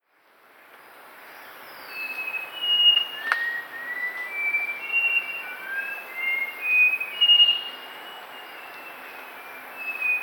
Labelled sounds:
Sooty-capped Babbler (Malacopteron affine)
- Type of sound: song
- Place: Gunung Gading NP, Waterfall #1, Sarawak, Malaysia
- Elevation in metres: 170
- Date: 2018-06-25 07:20
- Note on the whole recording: same individual as XC424577